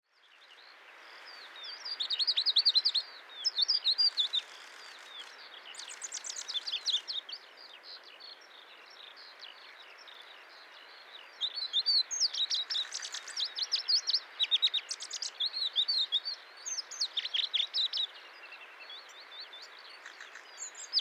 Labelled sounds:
Pallas's Leaf Warbler (Phylloscopus proregulus)
- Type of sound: song
- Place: Mellby, Mörbylånga Municipality, Kalmar län, Sweden
- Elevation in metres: 10
- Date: 2020-05-11 16:52